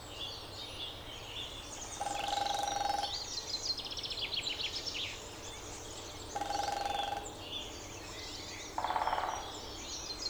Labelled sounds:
Lesser Spotted Woodpecker (Dryobates minor)
- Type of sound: drumming